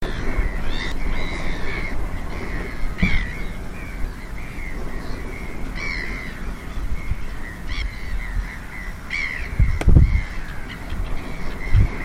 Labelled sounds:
Hartlaub's Gull (Chroicocephalus hartlaubii)
- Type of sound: call
- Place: Cape Town, Cape Town, Western Cape, South Africa
- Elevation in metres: 30
- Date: 2020-02-15 09:30